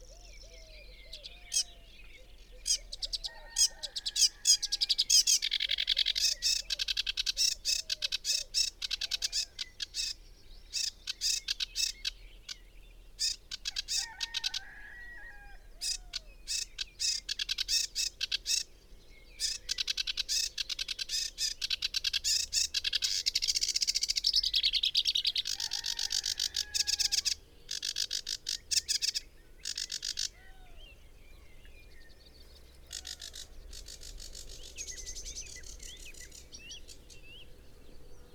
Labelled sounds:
Sedge Warbler (Acrocephalus schoenobaenus)
- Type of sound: song